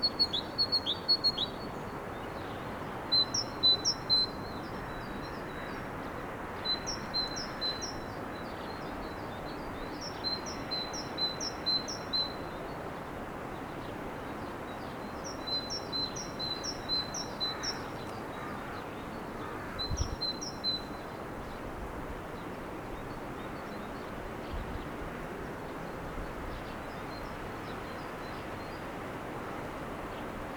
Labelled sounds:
Great Tit (Parus major)
- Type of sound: song